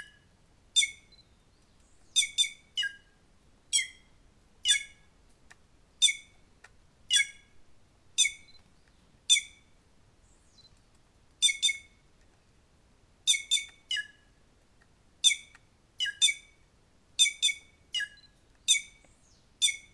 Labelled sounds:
White-naped Jay (Cyanocorax cyanopogon)
- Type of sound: song